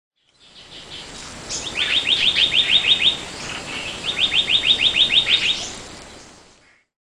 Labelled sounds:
Black-naped Monarch (Hypothymis azurea)
- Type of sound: song
- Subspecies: oberholseri
- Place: Baisha, Hengchun Township, Pingtung County, Taiwan
- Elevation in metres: 30
- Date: 2009-01-06 07:46